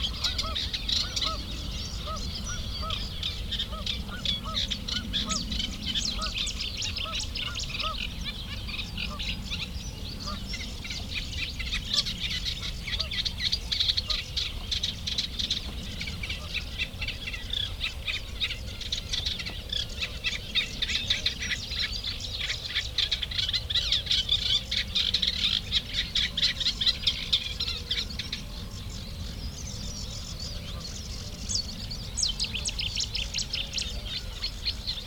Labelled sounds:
Eurasian Reed Warbler (Acrocephalus scirpaceus)
- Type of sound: song